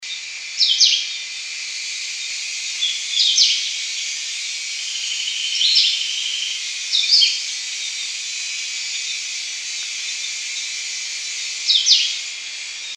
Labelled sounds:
Golden-fronted Greenlet (Pachysylvia aurantiifrons)
- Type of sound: song
- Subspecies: saturata
- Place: Cerro Humo, Paria Peninsula, Sucre, Venezuela
- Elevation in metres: 800
- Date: 2002-05-05 10:00